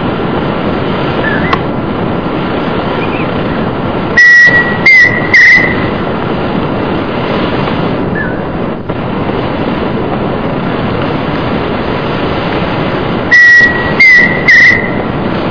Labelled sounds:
Pheasant Cuckoo (Dromococcyx phasianellus)
- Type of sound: song